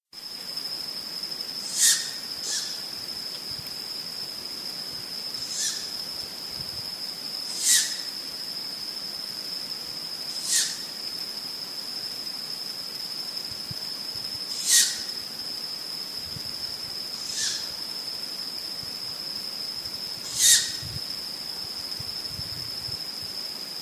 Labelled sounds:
Omani Owl (Strix butleri)
- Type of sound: call
- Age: juvenile
- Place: North Dead Sea, Israel
- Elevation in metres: 20
- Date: 2016-04-25 01:00
- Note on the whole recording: all recordings were done using IPhone 6 and transformed to MP3 on computer, fledglings age is about 40 days no professional equipment was used the Species Hume's Owl refers to a bird from different regions, this bird now called Desert Owl - Strix Hadorami see article Kirwan et al 2015 Multiple lines of evidence confirm that Hume’s Owl Strix butleri (A. O. Hume, 1878) is two species, with description of an unnamed species. Z